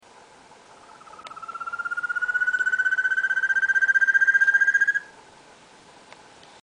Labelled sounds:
Rufous-tailed Antthrush (Chamaeza ruficauda)
- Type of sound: song
- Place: RPPN Prima Luna, Monte Barão, Nova Trento, SC, Brazil
- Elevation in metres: 1000
- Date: 2010-03-25